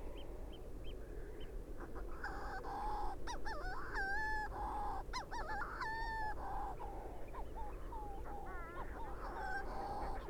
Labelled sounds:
Manx Shearwater (Puffinus puffinus)